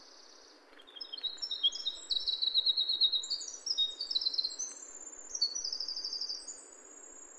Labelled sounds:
Winter Wren (Troglodytes hiemalis)
- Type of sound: song
- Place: Spruce-Fir Nature Trail, Great Smoky Mountains NP, North Carolina, United States
- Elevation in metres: 1740
- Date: 2008-05-23 17:06